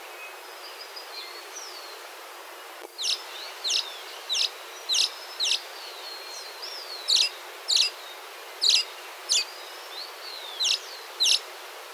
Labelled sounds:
Sooty Thrush (Turdus nigrescens)
- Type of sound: song